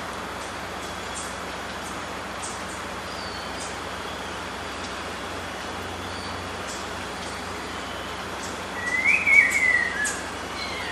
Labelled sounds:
Slate-colored Grosbeak (Saltator grossus)
- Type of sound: song